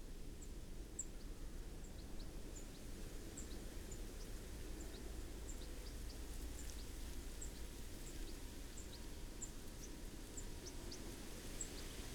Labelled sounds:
European Goldfinch (Carduelis carduelis)